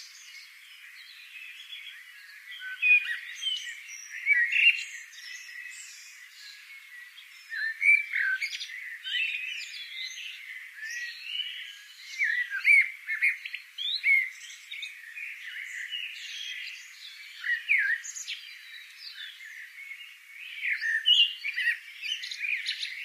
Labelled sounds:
Common Blackbird (Turdus merula)
- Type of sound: song